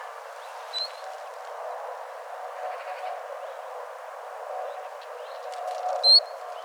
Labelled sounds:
Common Chiffchaff (Phylloscopus collybita)
- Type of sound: call
- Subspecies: tristis
- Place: Saint-Germain-en-Laye, Yvelines, Île-de-France, France
- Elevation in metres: 20
- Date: 2015-02-15 17:00